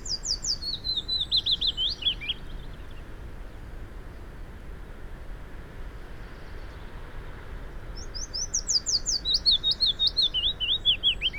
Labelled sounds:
Willow Warbler (Phylloscopus trochilus)
- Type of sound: song